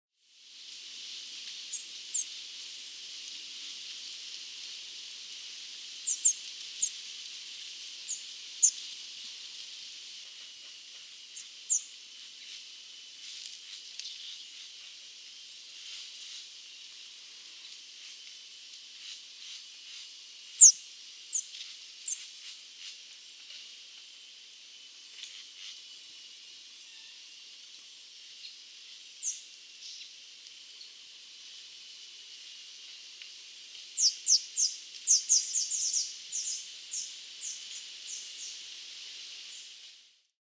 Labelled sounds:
Blue Dacnis (Dacnis cayana)
- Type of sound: call, flight call
- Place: Pipeline road, Panama
- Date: 2015-02-25 9:00